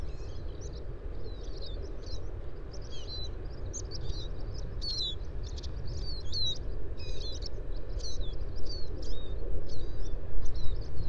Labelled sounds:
Eurasian Siskin (Spinus spinus)
- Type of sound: flight call
- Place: Pointe d'Agon (near Agon-Coutainville), Manche, Normandy, France
- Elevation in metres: 10
- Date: 2023-10-01 08:28